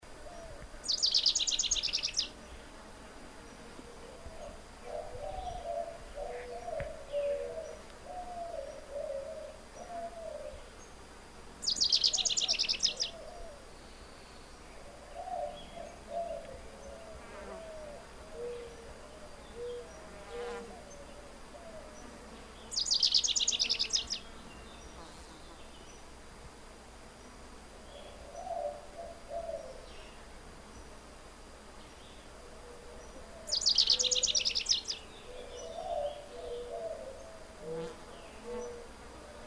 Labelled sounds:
Rufous-crowned Sparrow (Aimophila ruficeps)
- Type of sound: song
- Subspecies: scottii
- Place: Portal, Arizona, United States
- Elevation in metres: 1400
- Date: 2011-06-11 08:28
- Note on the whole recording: divided cut, 2nd part